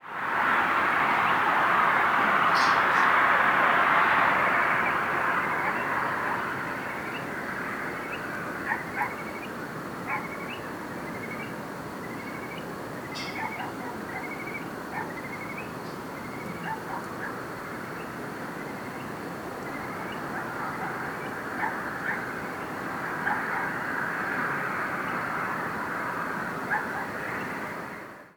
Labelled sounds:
Eurasian Stone-curlew (Burhinus oedicnemus)
- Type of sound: call, nocturnal flight call
- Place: Quinta Palmeiras (near Luz (Luz de Tavira)), Tavira, Faro, Portugal
- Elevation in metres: 20
- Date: 2023-04-06 22:51